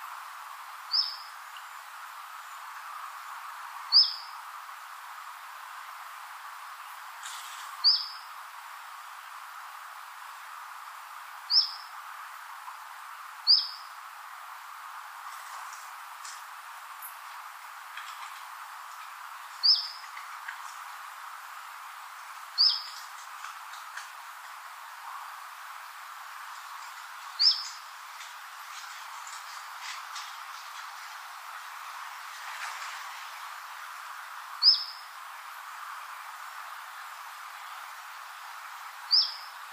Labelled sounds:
Common Chiffchaff (Phylloscopus collybita)
- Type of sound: call